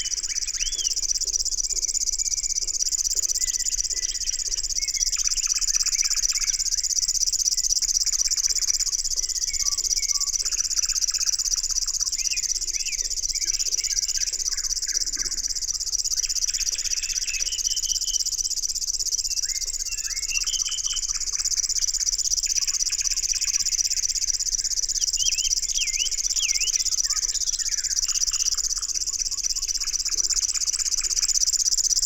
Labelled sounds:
River Warbler (Locustella fluviatilis)
- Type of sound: song